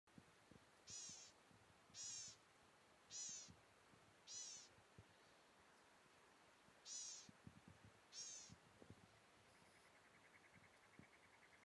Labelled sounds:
Black-capped Gnatcatcher (Polioptila nigriceps)
- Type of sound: call
- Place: Lower Florida Canyon, Pima County, Arizona, United States
- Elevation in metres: 1400
- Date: 2016-02-28 08:30